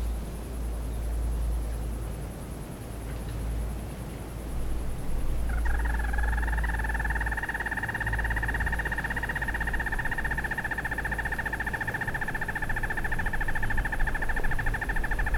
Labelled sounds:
Ash-colored Tapaculo (Myornis senilis)